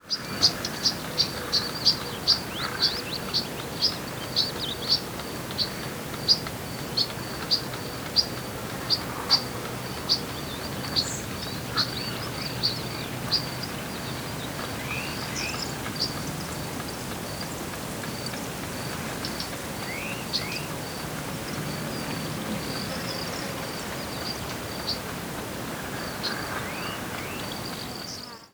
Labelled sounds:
European Pied Flycatcher (Ficedula hypoleuca)
- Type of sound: alarm call, call
- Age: adult
- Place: Junqueira--Sapal da Moita, Castro Marim, Faro, Portugal
- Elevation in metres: 0
- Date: 2022-09-11 09:06